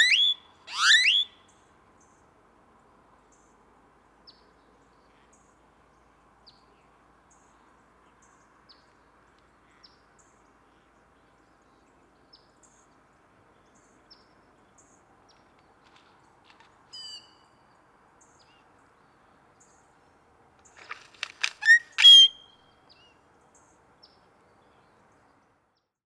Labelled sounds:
Great-tailed Grackle (Quiscalus mexicanus)
- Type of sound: song